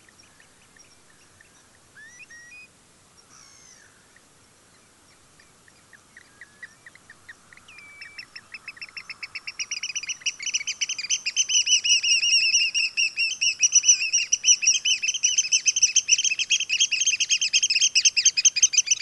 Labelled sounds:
Eurasian Oystercatcher (Haematopus ostralegus)
- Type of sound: flight call